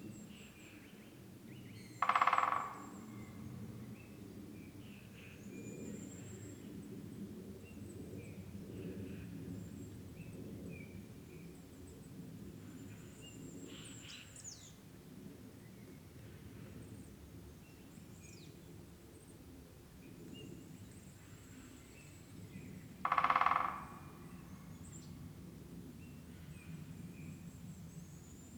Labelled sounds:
Great Spotted Woodpecker (Dendrocopos major)
- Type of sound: drumming